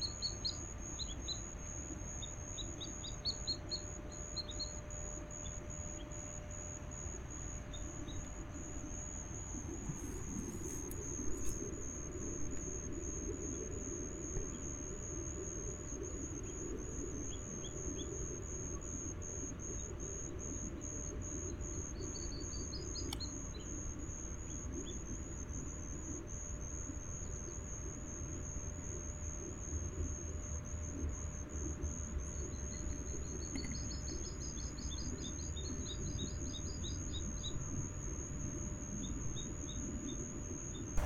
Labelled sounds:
Little Grebe (Tachybaptus ruficollis)